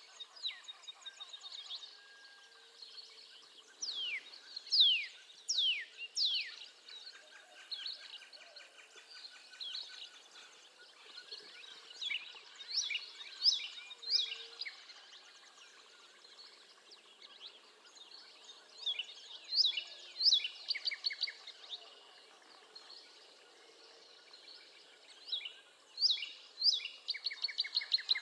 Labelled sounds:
Northern Cardinal (Cardinalis cardinalis)
- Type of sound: song